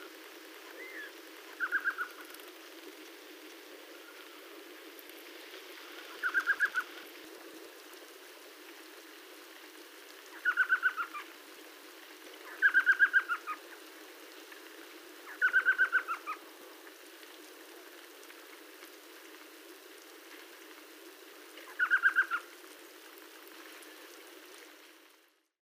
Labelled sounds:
Elf Owl (Micrathene whitneyi)
- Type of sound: call